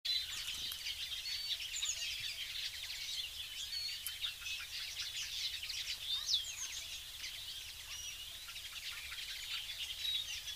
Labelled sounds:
Common Linnet (Linaria cannabina)
- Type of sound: call, flight call, song
- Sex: female, male
- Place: arroyo algarbe, hinojos, huelva, andalucía, Spain
- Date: 2016-01-14
- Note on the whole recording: Parte 7 de 9. Como este arroyo posee árboles en medio de un intrincado zarzal allí los pardillos se sienten seguros para socializar, descansar y acudir por la noche a dormir. Este songscape de pardillo representa la actividad de estas aves allí a lo largo de la tarde, y a pesar de que se escuchan otras muchas especies el pardillo siempre está presente en mayor o menor medida. En general la zona es un cauce de arroyo casi seco, a penas con algunos charcos por la poca precipitación que ha habido este otoño, rodeado de todo un mosaico de ecosistemas. En parte de las orillas persiste lo que sería la vegetación natural, que serían grandes álamos, tarajales y carrizos, pero los agricultores han mondado gran parte de la estructura vegetal del cauce. Más allá se alternan pinares, restos de alcornocales, eriales, algún viñedo y cercados para ganado. El tramo en el que está hecha la grabación conserva un tipido zarzal alternado con carrizales y algunos álamos dentro de esa maraña vegetal. Además concserva algo de corriente y dado que tuvo agua en lo peor del verano estuvo actuando de bebedero